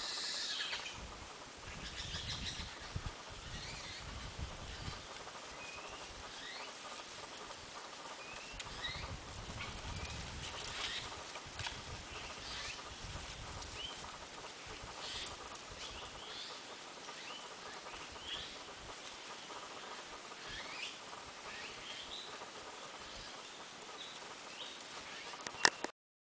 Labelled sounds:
Red-billed Blue Magpie (Urocissa erythroryncha)
- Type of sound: call